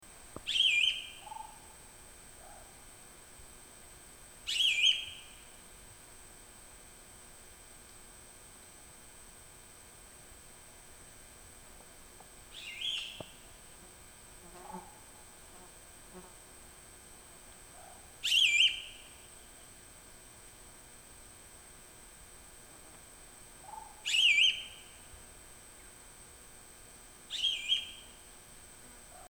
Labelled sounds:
Large Cuckooshrike (Coracina macei)
- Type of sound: call
- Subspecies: siamensis
- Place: Sangkrous Preychheu Community Forest, Cambodia
- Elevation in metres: 60
- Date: 2010-11-13 09:50
- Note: This is the first part of a longer recording